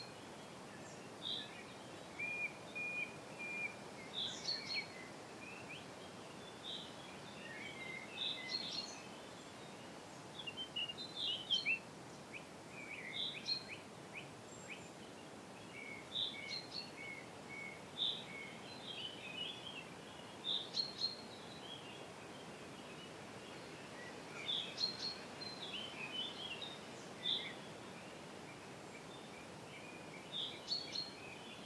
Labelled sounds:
Common Chaffinch (Fringilla coelebs)
- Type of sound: call